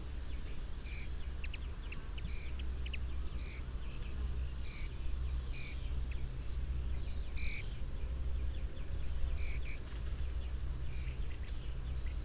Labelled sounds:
Common Linnet (Linaria cannabina)